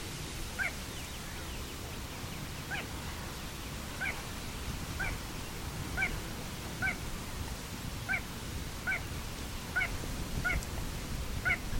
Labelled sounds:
Little Crake (Zapornia parva)
- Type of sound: song
- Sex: male
- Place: Het Vinne, Zoutleeuw, Brabant, Belgium
- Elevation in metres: 30
- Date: 2016-07-13 08:40